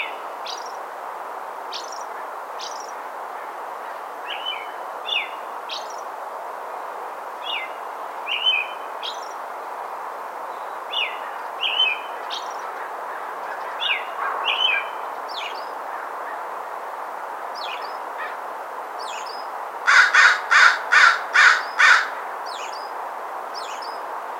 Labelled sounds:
American Robin (Turdus migratorius)